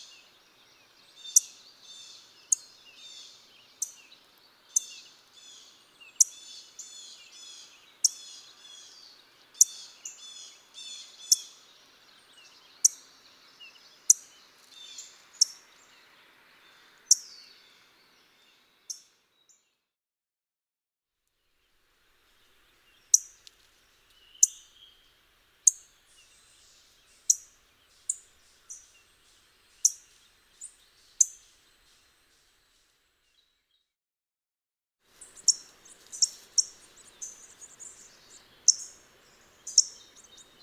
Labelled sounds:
Prothonotary Warbler (Protonotaria citrea)